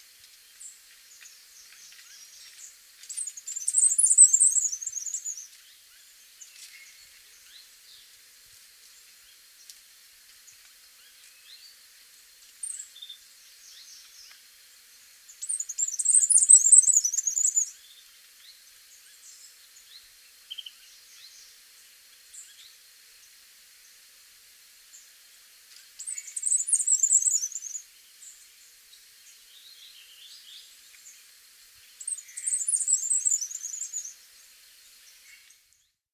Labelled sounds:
Mountain Wren (Troglodytes solstitialis)
- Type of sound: song